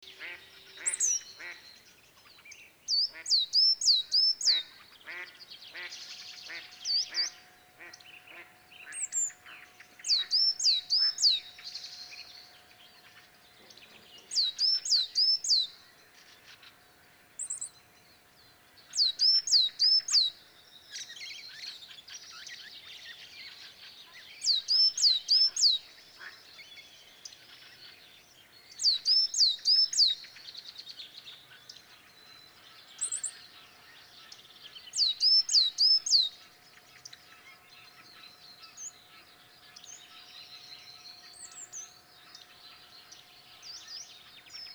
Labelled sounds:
Great Tit (Parus major)
- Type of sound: call, imitation, song
- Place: Egelsee, near Hofstetten, Landsberg/Lech, Oberbayern, Bayern, Germany
- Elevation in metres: 650
- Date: 2012-03-18 07:40
- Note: this Great Tit imitates perfectly a Coal Tit